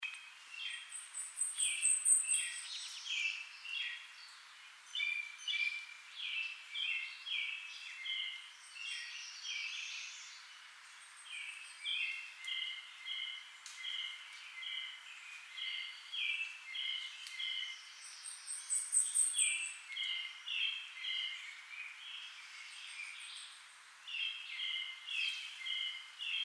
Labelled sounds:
Blackpoll Warbler (Setophaga striata)
- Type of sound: song
- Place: Rockaway, Morris Co., NJ, United States
- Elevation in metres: 200
- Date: 2012-05-13 07:45